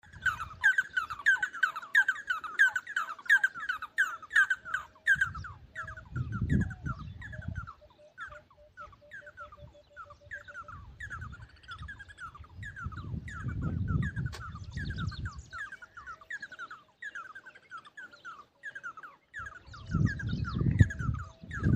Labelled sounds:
Red-and-yellow Barbet (Trachyphonus erythrocephalus)
- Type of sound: duet, song
- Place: Lake Eyasi, Mang'ola, Karatu, Arusha Region, Tanzania
- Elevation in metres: 1000
- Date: 2022-12-12 6:58